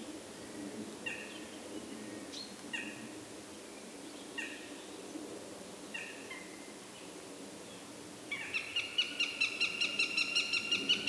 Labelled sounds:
Northern Goshawk (Accipiter gentilis)
- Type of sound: song